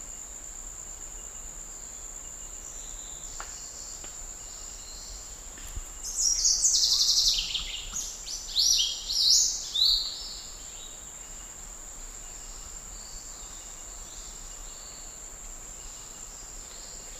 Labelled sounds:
Lemon Dove (Columba larvata)
- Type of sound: song